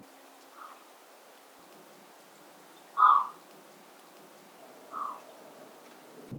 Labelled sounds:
Eurasian Bittern (Botaurus stellaris)
- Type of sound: flight call
- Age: adult
- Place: Ida Gerhard, Netherlands
- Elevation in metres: 10
- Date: 2021-09-14 03:42